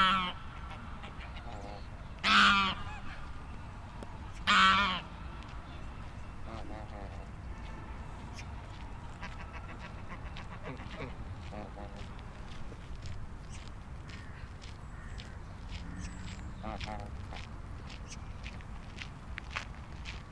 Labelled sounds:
Greylag Goose (Anser anser)
- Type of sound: call